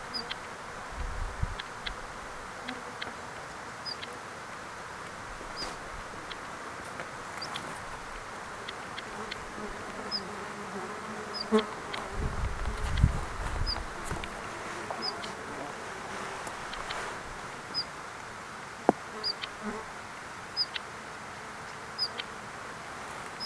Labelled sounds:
Bluethroat (Luscinia svecica)
- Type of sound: alarm call